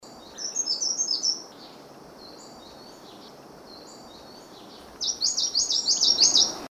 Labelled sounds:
Blyth's Leaf Warbler (Phylloscopus reguloides)
- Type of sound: song
- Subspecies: reguloides
- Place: Bhutan Wangdue Valley, Bhutan
- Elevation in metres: 1800
- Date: 2012-11-05 10:30